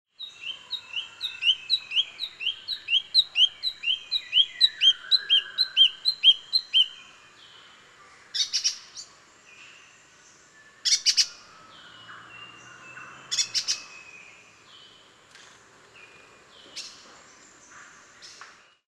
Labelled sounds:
Little Spiderhunter (Arachnothera longirostra)
- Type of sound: call, song
- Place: Rainforest Discovery Center, Sepilok, Sabah, Borneo, Malaysia
- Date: 2017-02-10 10:00